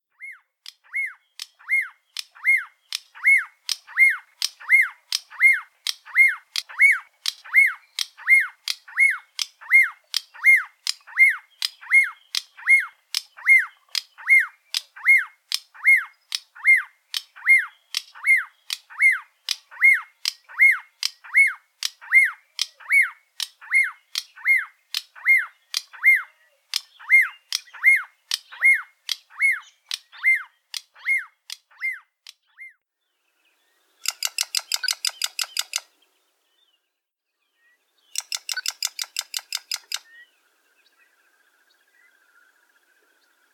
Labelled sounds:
Black-backed Puffback (Dryoscopus cubla)
- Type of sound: alarm call, call
- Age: adult
- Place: City of Matlosana (near Klerksdorp), Southern DC, North West, South Africa
- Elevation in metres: 1400
- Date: 2021-10-31 07:00
- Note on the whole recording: A combination of calls made by the same bird. In well wooded area against tall hill